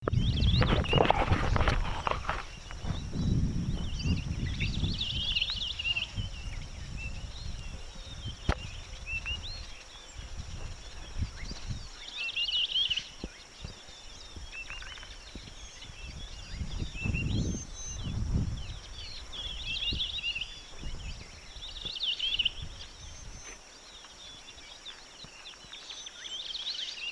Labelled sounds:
Sombre Greenbul (Andropadus importunus)
- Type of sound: song
- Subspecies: insularis
- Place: Tsavo West National Park, Kenya
- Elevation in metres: 800
- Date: 2020-11-22 12:28